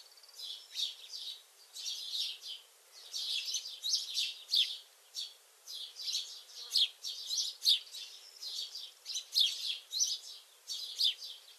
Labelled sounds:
House Sparrow (Passer domesticus)